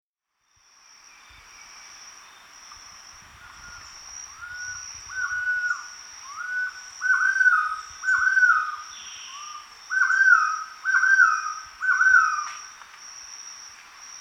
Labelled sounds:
Golden-headed Quetzal (Pharomachrus auriceps)
- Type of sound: song
- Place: PN Tatamá, Montezuma trail near Pueblo Rico, Risaralda, Colombia
- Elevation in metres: 1600
- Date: 2010-01-01 11:50